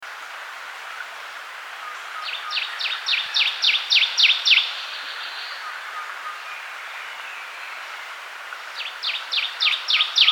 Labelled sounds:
Evergreen Forest Warbler (Bradypterus lopezi)
- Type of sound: song
- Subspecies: usambarae
- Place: Vicongwa Camp area, Udzungwa NP, Iringa Region, Tanzania
- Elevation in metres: 1360
- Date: 2017-10-07 07:00